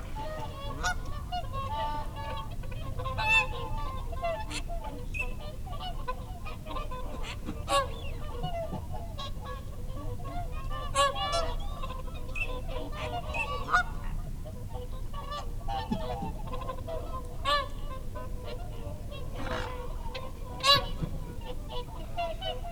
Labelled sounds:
Whooper Swan (Cygnus cygnus)